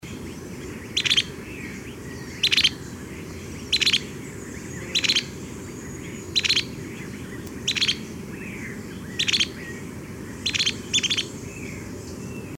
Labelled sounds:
White-throated Tyrannulet (Mecocerculus leucophrys)
- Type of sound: song
- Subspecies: rufomarginatus
- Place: Pichincha: Pasochoa, Ecuador
- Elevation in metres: 3170
- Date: 1993-01-27